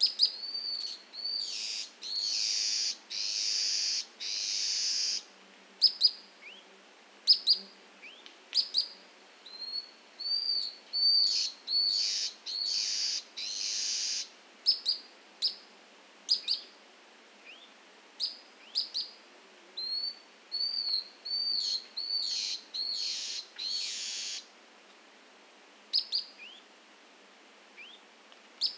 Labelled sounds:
Scaled Antbird (Drymophila squamata)